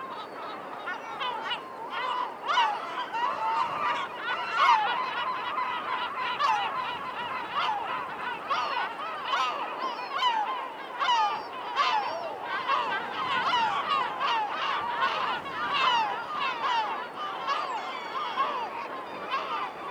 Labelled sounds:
Yellow-legged Gull (Larus michahellis)